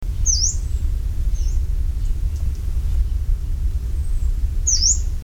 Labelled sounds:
Yellow-browed Warbler (Phylloscopus inornatus)
- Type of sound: call
- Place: Happy Island, Hebei, China
- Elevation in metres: 10